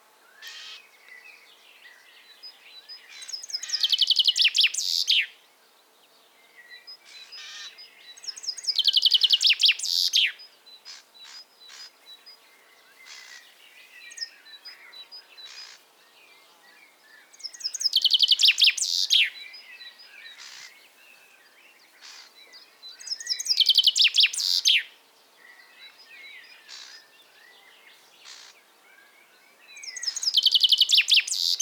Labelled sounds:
Common Chaffinch (Fringilla coelebs)
- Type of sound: song